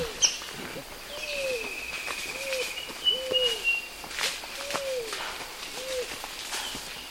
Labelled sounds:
Rose-crowned Fruit Dove (Ptilinopus regina)
- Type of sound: call
- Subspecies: xanthogaster
- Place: Damar Island, Southwest Maluku, Indonesia
- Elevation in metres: 320
- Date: 2014-10-16 09:00